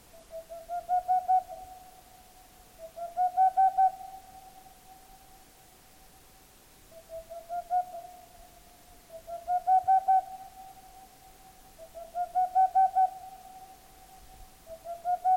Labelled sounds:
Boreal Owl (Aegolius funereus)
- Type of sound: song
- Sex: male
- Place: Gmina Szudziałowo, Sokółka County, podlaskie, Poland
- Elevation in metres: 170
- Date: 2017-04-03 23:00